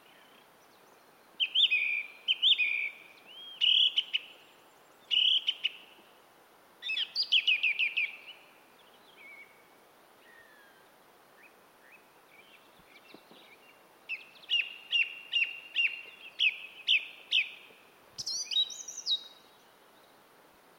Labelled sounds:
Song Thrush (Turdus philomelos)
- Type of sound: song